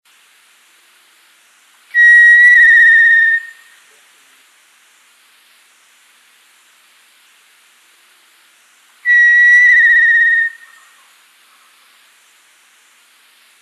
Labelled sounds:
Little Tinamou (Crypturellus soui)
- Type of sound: song
- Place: Rio Curiaú, Macapá, Amapá, Brazil
- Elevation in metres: 15
- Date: 1996-11-19 6:30
- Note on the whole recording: DCB 125-12